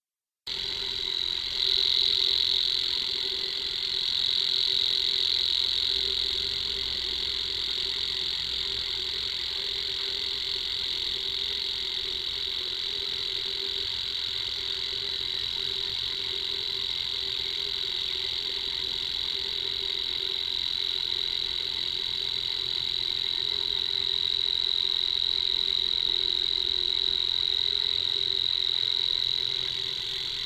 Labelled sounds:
Savi's Warbler (Locustella luscinioides)
- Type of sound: song
- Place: Biebrza Marshes, Poland
- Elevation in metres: 110
- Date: 2009-05-08 22:33